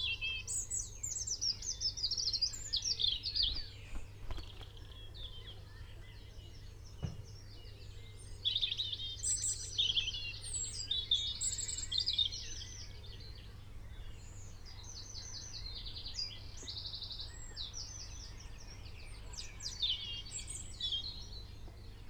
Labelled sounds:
European Robin (Erithacus rubecula)
- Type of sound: song